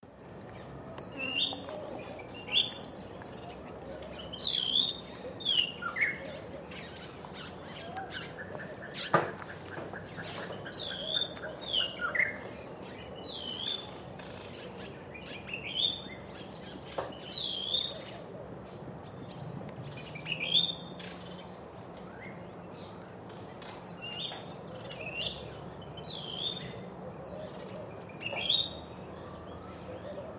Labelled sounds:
Collared Palm Thrush (Cichladusa arquata)
- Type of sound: song
- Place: Kasane, Chobe, North-West District, Botswana
- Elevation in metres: 950
- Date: 2016-12-12 06:00